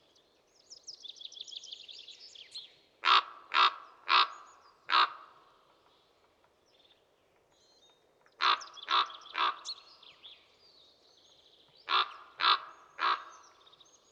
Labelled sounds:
Northern Raven (Corvus corax)
- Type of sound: alarm call, call, flight call
- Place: Bellefontaine, Jura, Bourgogne-Franche-Comté, France
- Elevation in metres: 1300
- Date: 2021-04-19 06:30